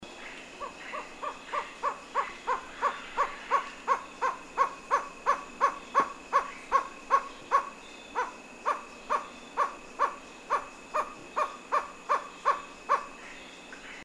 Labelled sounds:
Slaty-tailed Trogon (Trogon massena)
- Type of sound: song
- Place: Chan Chich lodge, Belize
- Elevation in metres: 140
- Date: 2019-03-05 15:50